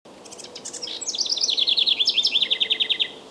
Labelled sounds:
House Wren (Troglodytes aedon)
- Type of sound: song
- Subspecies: parkmanii
- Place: Lundbreck Falls, AB, Canada
- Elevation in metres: 1300
- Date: 2012-05-19 09:00